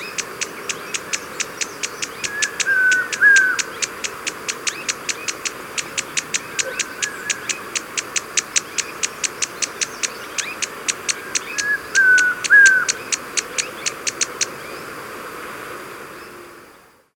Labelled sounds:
Amazilia Hummingbird (Amazilis amazilia)
- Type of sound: call